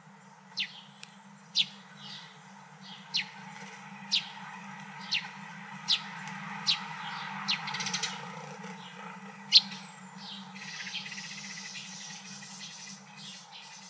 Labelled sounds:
Eurasian Tree Sparrow (Passer montanus)